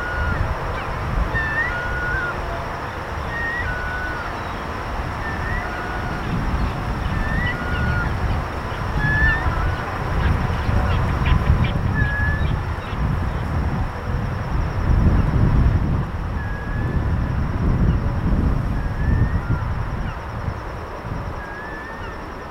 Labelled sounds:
American Herring Gull (Larus smithsonianus)
- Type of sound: call